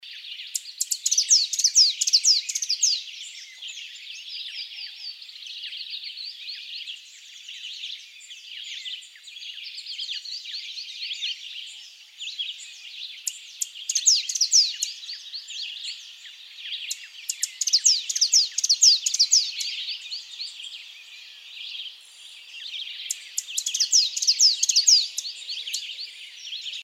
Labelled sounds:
Hooded Tanager (Nemosia pileata)
- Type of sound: song
- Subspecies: pileata
- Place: 10km east of São João dos Patos, MA, Brazil
- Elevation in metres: 350
- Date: 2006-01-12 05:45
- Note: Male singing at dawn